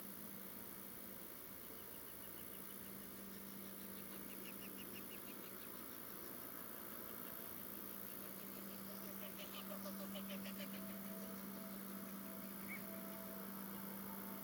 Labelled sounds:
Little Bittern (Ixobrychus minutus)
- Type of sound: nocturnal flight call
- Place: Saint-Junien, Haute-Vienne, Nouvelle-Aquitaine, France
- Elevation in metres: 220
- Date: 2021-08-30 02:33